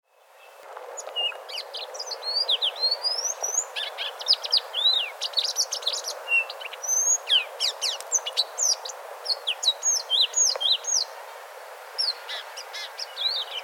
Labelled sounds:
Southern Grosbeak-Canary (Crithagra buchanani)
- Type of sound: call, song
- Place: Icross-Elangata Wuas Rd., Kajiado County, Kenya
- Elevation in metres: 1500
- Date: 2016-11-04 13:20
- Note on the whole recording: Mostly song with typical call at 0:35 and 1:12